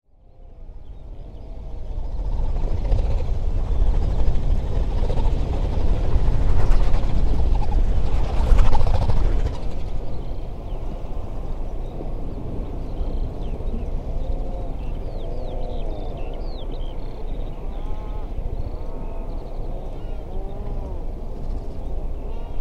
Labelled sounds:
Atlantic Puffin (Fratercula arctica)
- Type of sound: song
- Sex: female, male
- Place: Skokholm Island, Pembrokeshire, Wales, United Kingdom
- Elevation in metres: 30
- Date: 2016-05-16 19:30